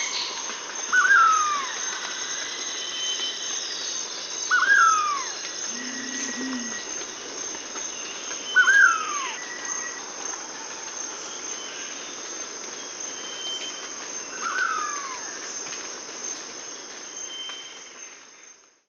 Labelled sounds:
Blue-headed Pitta (Hydrornis baudii)
- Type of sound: song